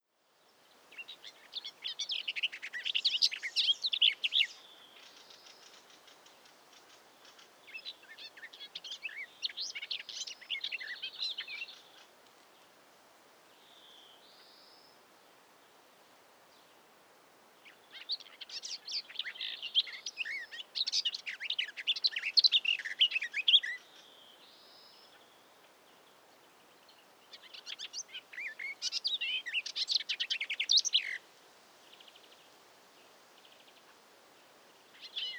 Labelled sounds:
Garden Warbler (Sylvia borin)
- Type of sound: song
- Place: Kurgja, Põhja-Pärnumaa Rural Municipality, Pärnu maakond, Estonia
- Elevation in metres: 40
- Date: 2022-05-24 19:30